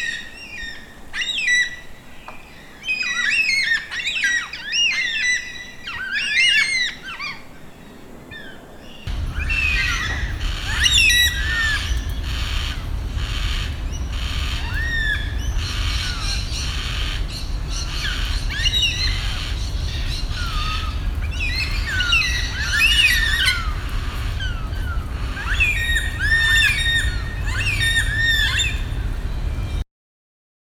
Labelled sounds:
Carnaby's Black Cockatoo (Zanda latirostris)